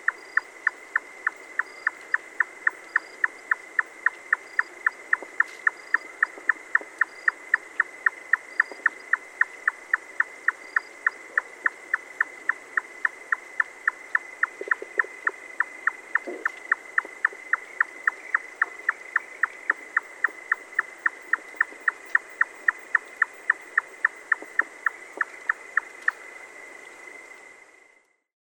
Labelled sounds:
Swamp Nightjar (Caprimulgus natalensis)
- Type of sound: song